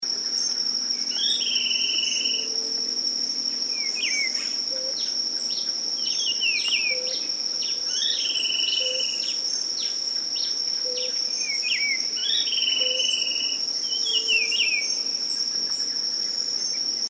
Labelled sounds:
Ashy-headed Greenlet (Hylophilus pectoralis)
- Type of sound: song
- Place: Altos, Piaui, Brazil
- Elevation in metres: 220
- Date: 1998-03-14 06:21